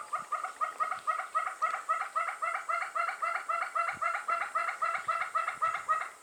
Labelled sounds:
Northern Red-billed Hornbill (Tockus erythrorhynchus)
- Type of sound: call
- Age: adult
- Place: Elephant Bedroom Camp, Samburu National Reserve, Samburu County, Kenya
- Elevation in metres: 850
- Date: 2016-10-15 11:00
- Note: Bird calling from perch in riverine acacia about 5 metres high. Recording extracted from camera video. High pass filter applied using Audacity